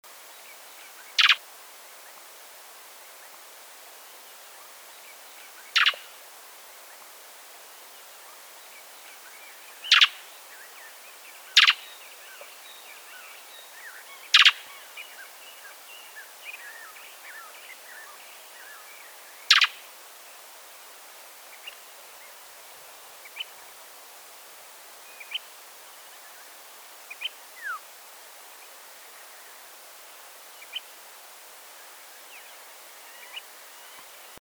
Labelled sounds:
Bendire's Thrasher (Toxostoma bendirei)
- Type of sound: call
- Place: Mojave National Preserve--Cedar Canyon, San Bernardino County, California, United States
- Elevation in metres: 1600
- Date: 2015-05-12 06:15